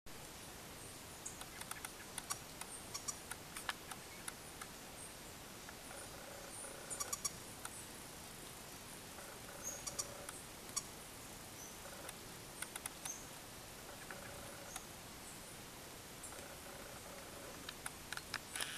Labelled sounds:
Garnet-throated Hummingbird (Lamprolaima rhami)
- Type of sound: call
- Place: Parque Regional Municipal (Astillero De San Marcos), San Marcos, Guatemala
- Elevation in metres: 2200
- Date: 2018-12-08 05:30